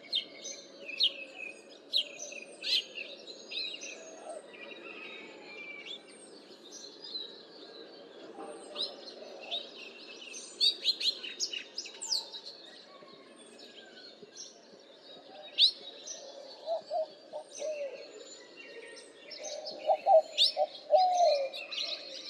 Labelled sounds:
White-winged Dove (Zenaida asiatica)